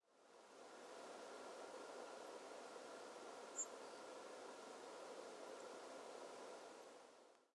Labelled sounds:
European Pied Flycatcher (Ficedula hypoleuca)
- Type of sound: nocturnal flight call
- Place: Landsort, Nynäshamn Municipality, Stockholms län, Sweden
- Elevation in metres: 10
- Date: 2022-05-01 03:00
- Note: Passive recording SM Mini